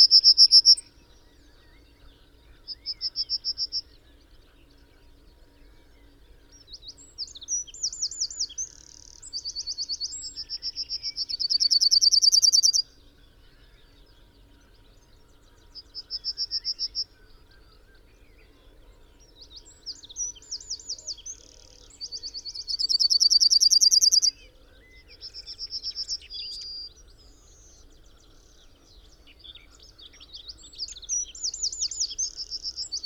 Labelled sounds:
Yellowhammer (Emberiza citrinella)
- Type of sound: song